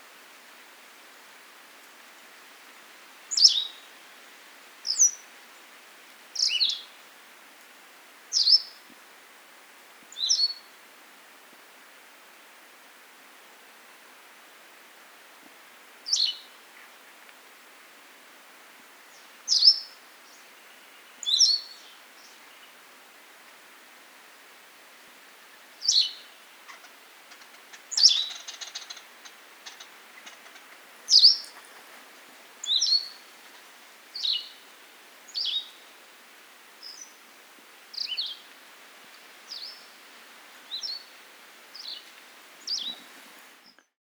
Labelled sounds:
Wood Pipit (Anthus nyassae)
- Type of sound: song